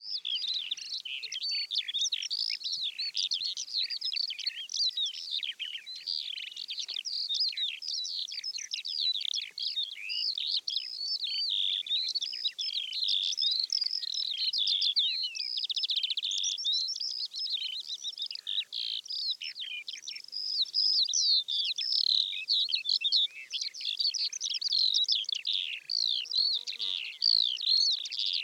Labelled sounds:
Eurasian Skylark (Alauda arvensis)
- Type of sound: song
- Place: Collet blanc, Ulldemolins, Priorat, Catalunya, Spain
- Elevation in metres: 750
- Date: 2020-05-26 20:30